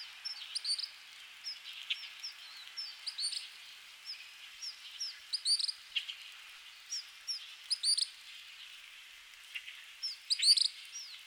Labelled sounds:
Grey Kingbird (Tyrannus dominicensis)
- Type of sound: call